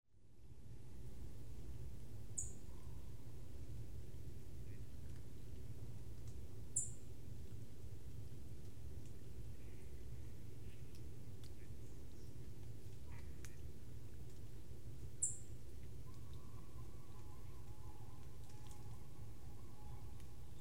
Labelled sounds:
Song Thrush (Turdus philomelos)
- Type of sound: flight call, nocturnal flight call
- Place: Akcja Siemianowka Bird Ringing Station (near Siemianowka), Podlaskie Voivodeship, Poland
- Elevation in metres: 150
- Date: 2021-09-09 05:00